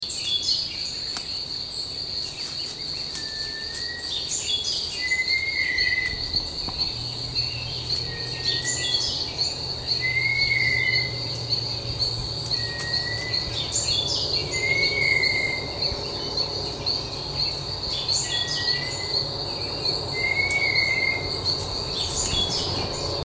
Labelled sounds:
Little Tinamou (Crypturellus soui)
- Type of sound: song
- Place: Parque Nacional Yacambú, Lara, Venezuela
- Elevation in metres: 1600
- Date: 2011-03-25 07:00